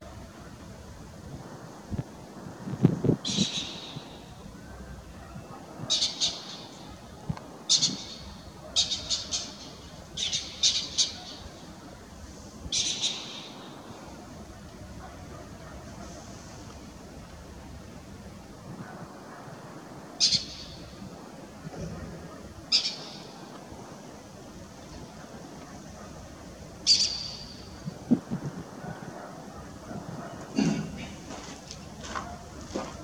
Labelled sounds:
Lesser Kestrel (Falco naumanni)
- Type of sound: call
- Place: Constantine, Wilaya de Constantine, Algeria
- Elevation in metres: 600
- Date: 2017-03-16 16:12